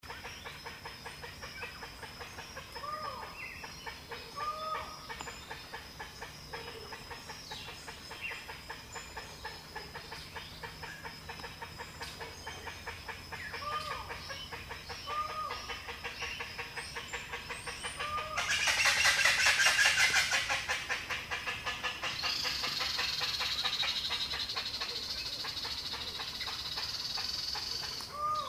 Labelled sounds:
West Mexican Chachalaca (Ortalis poliocephala)
- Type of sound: alarm call, call
- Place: Rancho El Rincón, La Laguna, Cuauhtémoc Municipality, Colima, Colima, Mexico
- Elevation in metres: 1000
- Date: 2021-10-09 07:30
- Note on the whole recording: área de cafetal, otate, selva mediana